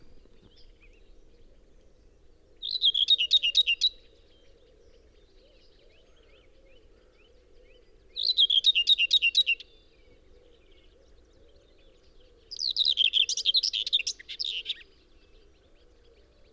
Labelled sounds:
Common Whitethroat (Curruca communis)
- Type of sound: aberrant, song
- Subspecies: communis
- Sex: male
- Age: adult
- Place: Ryedale District, (near Helperthorpe), North Yorkshire, England, United Kingdom
- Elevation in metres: 80
- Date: 2019-07-16 05:53
- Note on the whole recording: Whitethroat song ... not filtered ... parabolic ... background noise ... has a very different repetitive phrase from other whitethroats heard